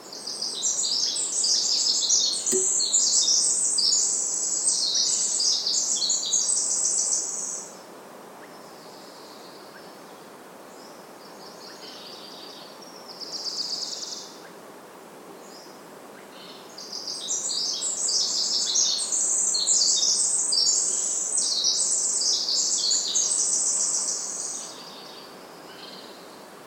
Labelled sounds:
Pacific Wren (Troglodytes pacificus)
- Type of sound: song